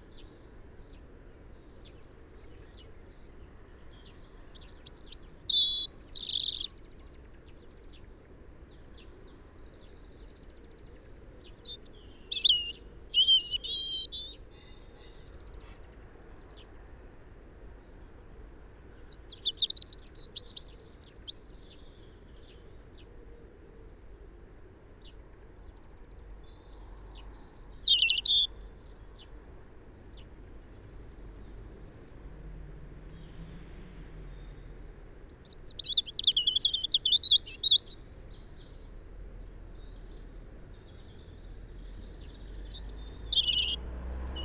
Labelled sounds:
European Robin (Erithacus rubecula)
- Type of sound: song